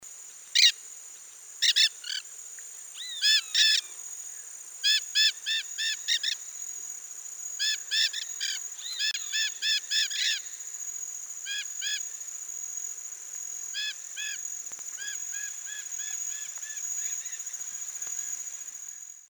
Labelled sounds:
Dusky-headed Parakeet (Aratinga weddellii)
- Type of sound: flight call
- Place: Humaitá, AM. Sítio Boa Fé, Brazil
- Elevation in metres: 80
- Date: 2003-03-31
- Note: Open marshy area in terra firme forest. Fly over by 4 birds